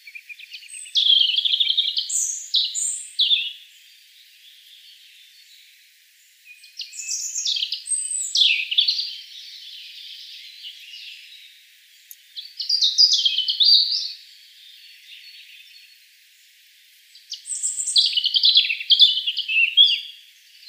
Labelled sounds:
European Robin (Erithacus rubecula)
- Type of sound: song